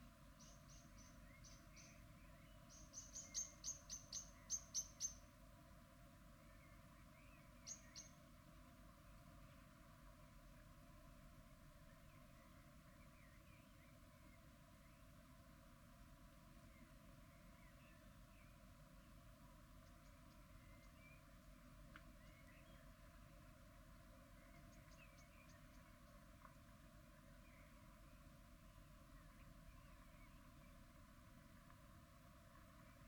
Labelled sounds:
Common Blackbird (Turdus merula)